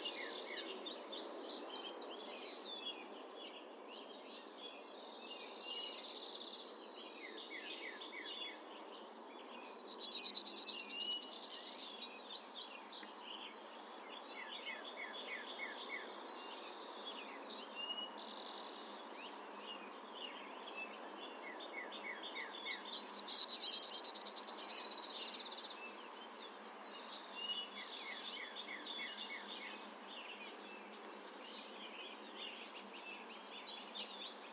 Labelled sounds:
Prairie Warbler (Setophaga discolor)
- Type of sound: song